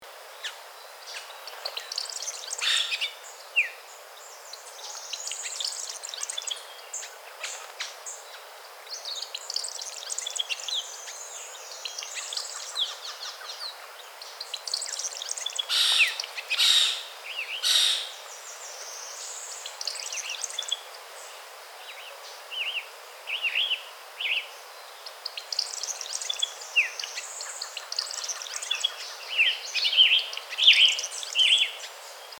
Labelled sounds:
Elegant Euphonia (Chlorophonia elegantissima)
- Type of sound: song
- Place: Volcan Lakes, Chiriqui Province, Panama
- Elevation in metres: 1300
- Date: 2009-03-21 13:30
- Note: song from a young male